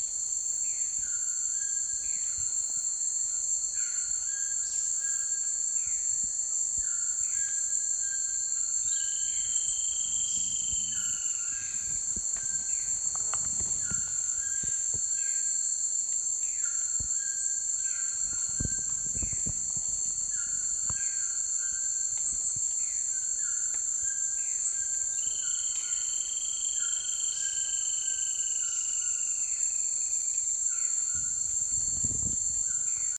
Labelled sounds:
White-chested Puffbird (Malacoptila fusca)
- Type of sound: song